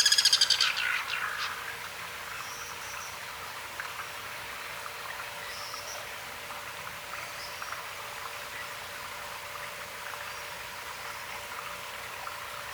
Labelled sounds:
Guira Cuckoo (Guira guira)